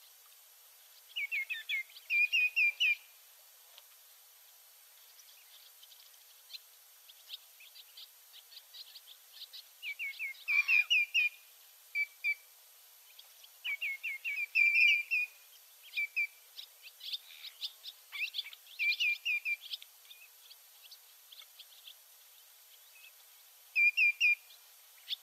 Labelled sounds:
Common Greenshank (Tringa nebularia)
- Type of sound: call